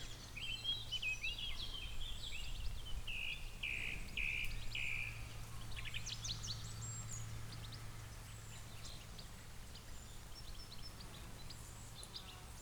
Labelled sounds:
Song Thrush (Turdus philomelos)
- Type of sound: song